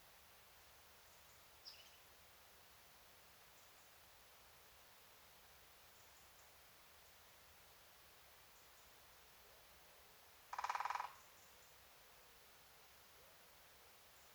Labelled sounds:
Great Spotted Woodpecker (Dendrocopos major)